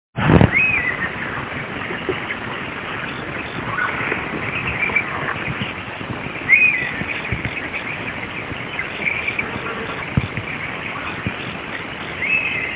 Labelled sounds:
Crested Serpent Eagle (Spilornis cheela)
- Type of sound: song
- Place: Bendolawang, Bromo-Tengger-Semeru National Park, Indonesia
- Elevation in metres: 1247
- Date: 2013-08-01 09:30
- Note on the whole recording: Recording was done in Bendolawang hill and so close with valley. the weather was sunny